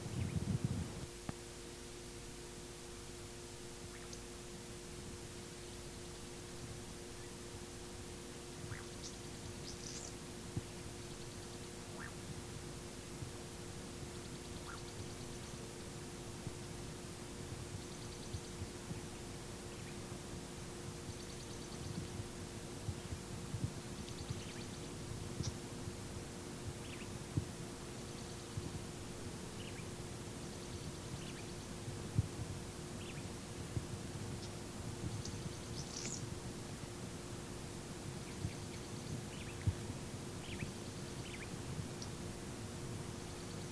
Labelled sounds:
Short-tailed Field Tyrant (Muscigralla brevicauda)
- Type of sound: song
- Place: Lambayeque: El Tocto, Peru
- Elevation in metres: 200
- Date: 1987-05-24
- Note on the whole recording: Ref. tape 6B 107, 132-134